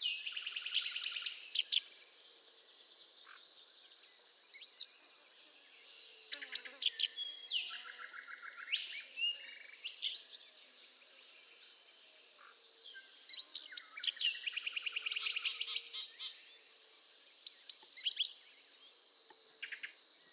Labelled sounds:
Five-striped Sparrow (Amphispizopsis quinquestriata)
- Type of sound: song